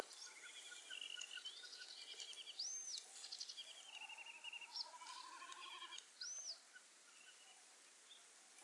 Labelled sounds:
Western Marsh Harrier (Circus aeruginosus)
- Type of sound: flight call
- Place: Lawki Swamp, Biebrza NP, Gm. Trzcianne, moniecki, podlaskie, Poland
- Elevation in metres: 100
- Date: 2020-05-22 6:15